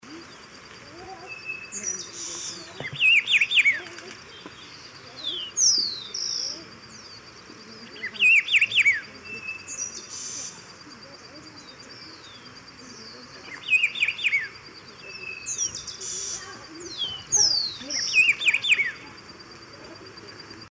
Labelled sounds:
Rufous-browed Peppershrike (Cyclarhis gujanensis)
- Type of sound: song
- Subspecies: virenticeps
- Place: Azuay: 1 km S Girón, Ecuador
- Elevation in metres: 1950
- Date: 1993-02-10